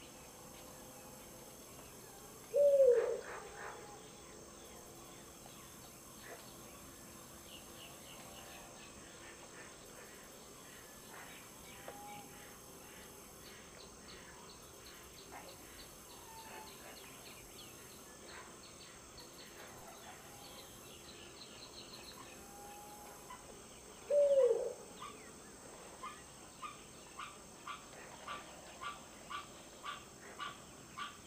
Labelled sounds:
Barred Owl (Strix varia)
- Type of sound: call